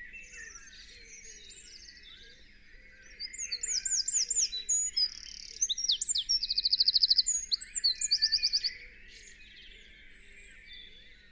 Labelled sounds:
Eurasian Wren (Troglodytes troglodytes)
- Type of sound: song